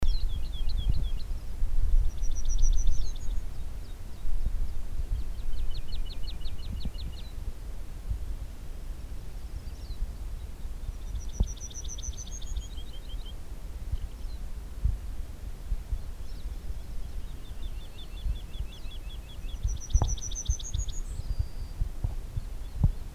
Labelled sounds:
Woodlark (Lullula arborea)
- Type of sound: song
- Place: Elverum, Hedmark, Norway
- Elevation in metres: 200
- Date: 2014-05-31 21:00